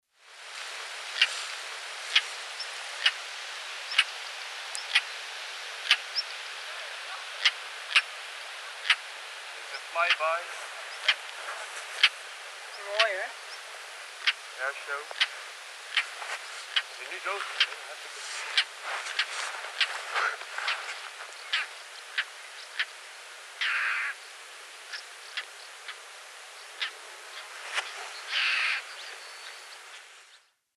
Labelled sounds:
European Roller (Coracias garrulus)
- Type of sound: flight call
- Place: Boćki (near Dubno), Bielsk County, Podlaskie, Poland
- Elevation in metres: 160
- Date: 2011-07-27 12:30